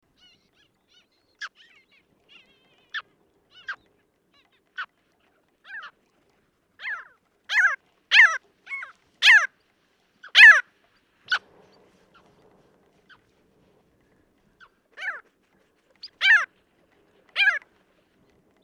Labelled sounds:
Parasitic Jaeger (Stercorarius parasiticus)
- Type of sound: call
- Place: Gaswell Road, Barrow, North Slope Borough, Alaska, United States
- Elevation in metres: 0
- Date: 2014-06-28 10:30
- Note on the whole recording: calls from a pair of birds near their nest, on open, wet tundra. Distraction display calls audible in the background at several points during the cut (including at the beginning), while the other calls are all in flight